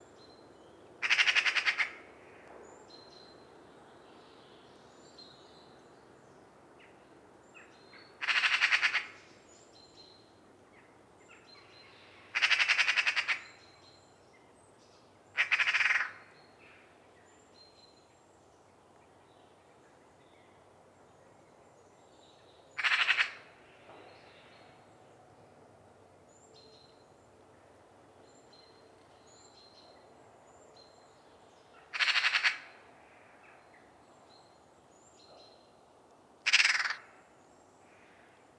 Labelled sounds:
Eurasian Magpie (Pica pica)
- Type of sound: alarm call
- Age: adult
- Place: near Capheaton, Northumberland, England, United Kingdom
- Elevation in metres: 190
- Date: 2007-02-18 10:30
- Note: alarm to perched Sparrowhawk Accipiter nisus